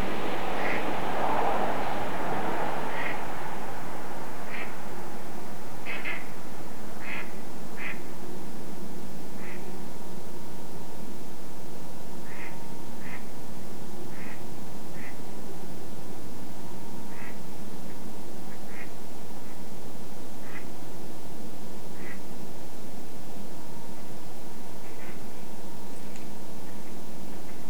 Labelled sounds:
Mallard (Anas platyrhynchos)
- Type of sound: nocturnal flight call